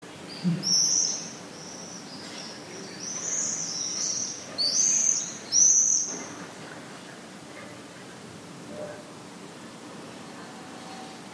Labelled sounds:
Common Swift (Apus apus)
- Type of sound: flight call
- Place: Köln, Köln, Nordrhein-Westfalen, Germany
- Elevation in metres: 50
- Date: 2019-07-11 21:48
- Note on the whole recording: Apus apus more than a dozen flying over the buildings of a city back yard - some human made sounds